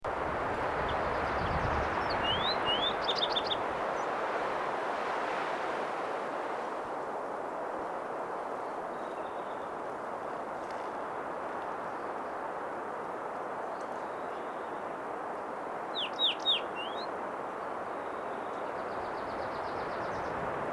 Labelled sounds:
Olive Warbler (Peucedramus taeniatus)
- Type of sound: song
- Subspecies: arizonae
- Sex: male
- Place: Mingus Mountain, Yavapai Co., AZ, United States
- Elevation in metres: 2300
- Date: 2014-05-04 12:00
- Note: From canopy of Ponderosa forest